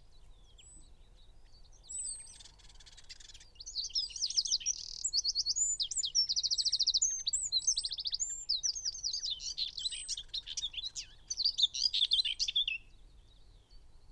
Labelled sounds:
Common Whitethroat (Curruca communis)
- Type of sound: song